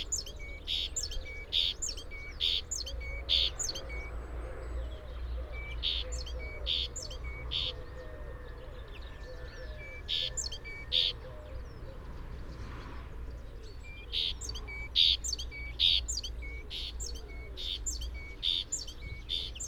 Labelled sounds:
Great Tit (Parus major)
- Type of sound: call